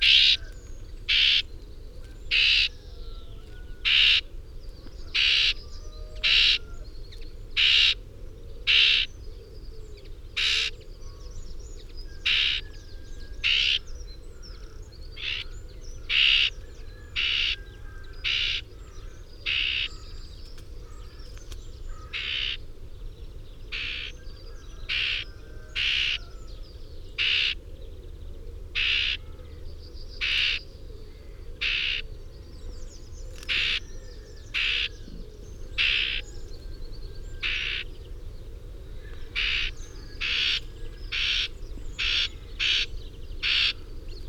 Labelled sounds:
Common Whitethroat (Curruca communis)
- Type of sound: call
- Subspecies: communis
- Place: Ryedale District (near Helperthorpe), North Yorkshire, England, United Kingdom
- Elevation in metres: 80
- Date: 2007-08-03